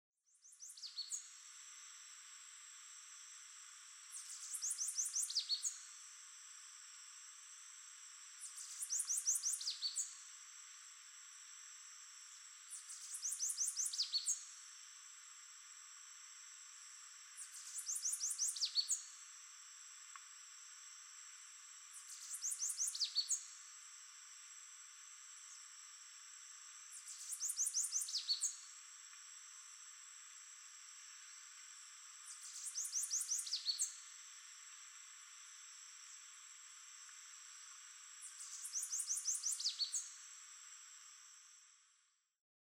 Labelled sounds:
Bananaquit (Coereba flaveola)
- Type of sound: song
- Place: Montagne plomb - Petit saut, French Guiana
- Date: 2010-06-19 10:03